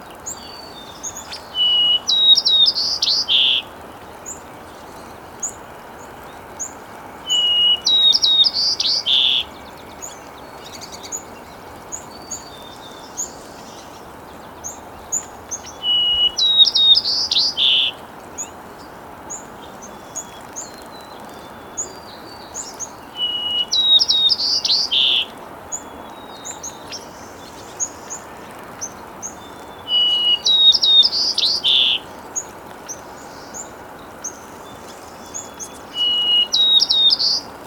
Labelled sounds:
White-crowned Sparrow (Zonotrichia leucophrys)
- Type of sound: song